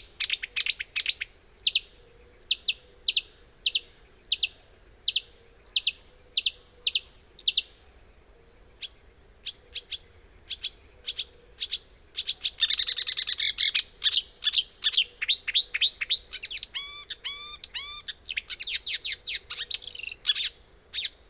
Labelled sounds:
Marsh Warbler (Acrocephalus palustris)
- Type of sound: song